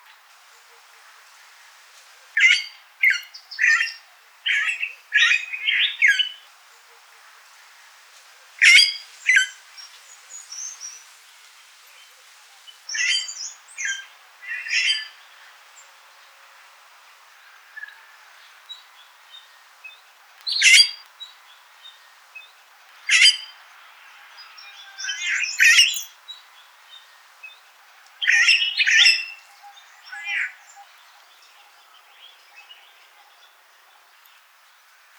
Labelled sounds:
Splendid Starling (Lamprotornis splendidus)
- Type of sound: call
- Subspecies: chrysonotis
- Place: Bissau, Bissau, Guinea-Bissau
- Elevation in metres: 30
- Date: 2020-01-14 07:40